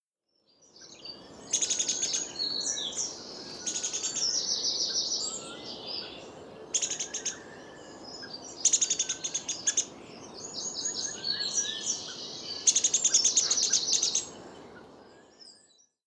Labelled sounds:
Song Thrush (Turdus philomelos)
- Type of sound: alarm call
- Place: Ireland (near Cobh), Cork, County Cork, Ireland
- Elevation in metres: 30
- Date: 2021-03-04 08:00